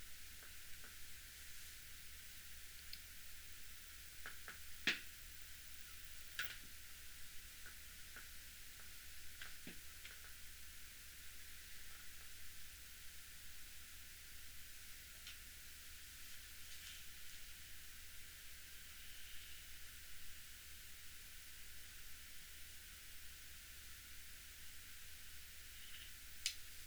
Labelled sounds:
Odontura glabricauda
- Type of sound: calling song
- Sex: male
- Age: adult
- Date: 2007-05-20 23:00
- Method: studio recording
- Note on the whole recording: original filename: ODSP0716.wav, in Gaze-Käseglocke; Mikro-Entfernung 15 cm; Genrad neu Batterien; Tier läuft während Aufnahme umher, unterschiedliche Orientierung zu Mikro